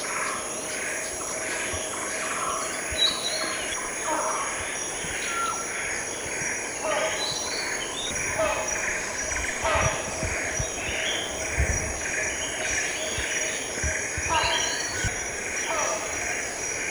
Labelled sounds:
Rhinoceros Hornbill (Buceros rhinoceros)
- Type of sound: song